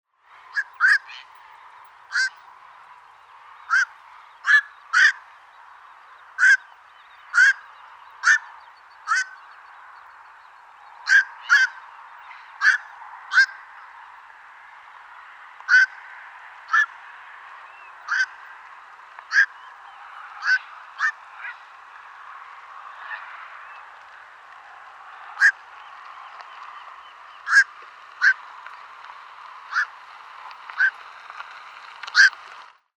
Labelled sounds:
Black-crowned Night Heron (Nycticorax nycticorax)
- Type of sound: nocturnal flight call
- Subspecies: nycticorax
- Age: adult
- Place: Gmina Cyców, łęczyński, Lubelskie, Poland
- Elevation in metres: 170
- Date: 2020-07-28 21:00
- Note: part from 25 bird flock